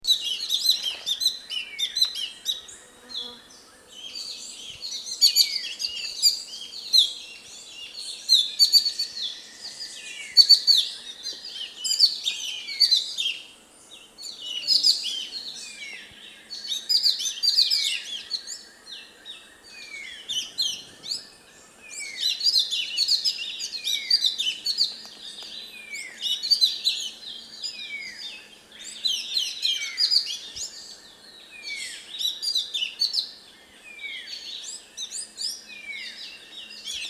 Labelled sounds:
Red-billed Pied Tanager (Lamprospiza melanoleuca)
- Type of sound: call
- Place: Cristalino Jungle Lodge, MT, Brazil
- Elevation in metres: 260
- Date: 2013-09-13 10:00
- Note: A small flock in the canopy of secondary growth